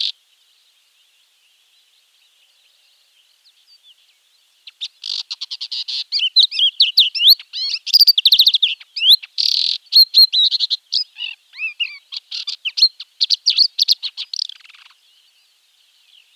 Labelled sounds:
Thekla's Lark (Galerida theklae)